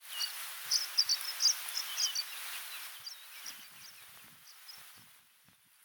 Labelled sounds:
Orange-breasted Waxbill (Amandava subflava)
- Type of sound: call
- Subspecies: subflava
- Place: Réserve de faune de Ndiael, Saint-Louis, Senegal
- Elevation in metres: 0
- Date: 2019-11-03 08:30
- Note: Small flock on edge of wetland